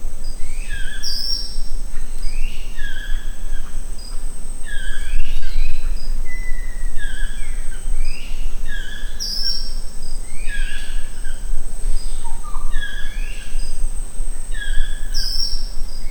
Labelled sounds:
Yellow-throated Toucan (Ramphastos ambiguus)
- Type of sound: song
- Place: NW of Yaviza, Darién Province, Panama
- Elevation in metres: 20
- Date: 2019-02-13 10:43